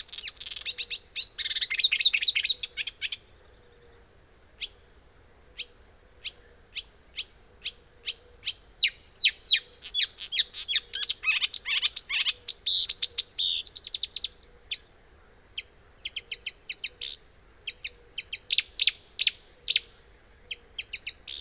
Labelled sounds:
Marsh Warbler (Acrocephalus palustris)
- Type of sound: song